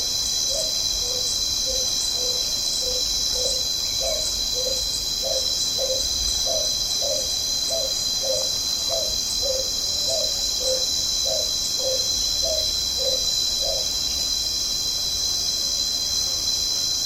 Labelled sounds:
Narina Trogon (Apaloderma narina)
- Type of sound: song